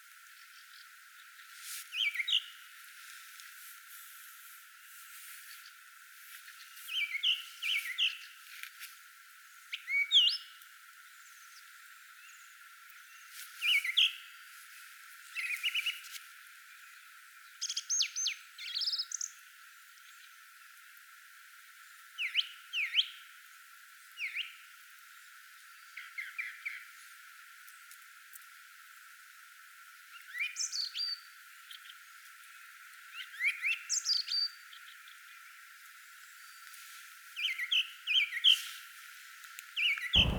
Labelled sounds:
Song Thrush (Turdus philomelos)
- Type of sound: song